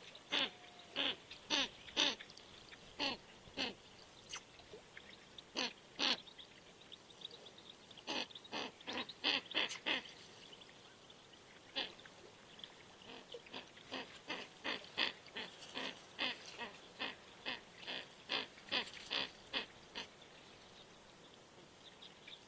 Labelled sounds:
Northern Raven (Corvus corax)
- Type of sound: call